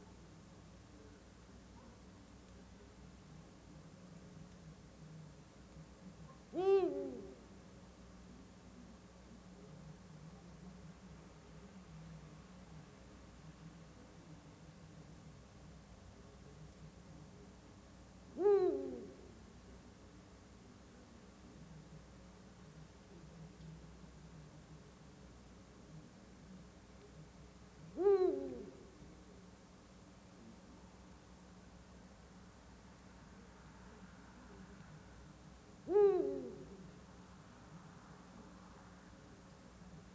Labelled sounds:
Eurasian Eagle-Owl (Bubo bubo)
- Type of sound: song